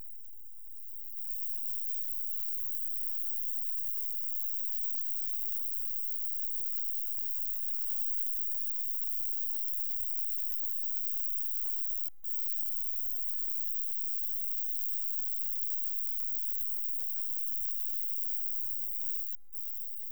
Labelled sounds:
Roesel’s Bush-cricket (Roeseliana roeselii)
- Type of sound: calling song
- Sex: male
- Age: adult
- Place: Vaals, Vijlen, Netherlands
- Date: 2023-09-03 12:18